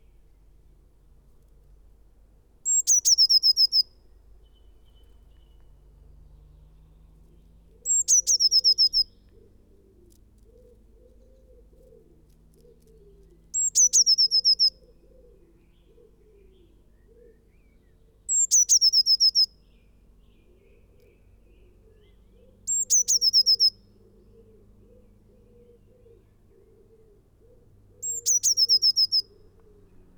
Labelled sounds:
Eurasian Blue Tit (Cyanistes caeruleus)
- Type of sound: song
- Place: Ryedale District (near Helperthorpe), North Yorkshire, England, United Kingdom
- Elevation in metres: 80
- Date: 2016-04-28 06:08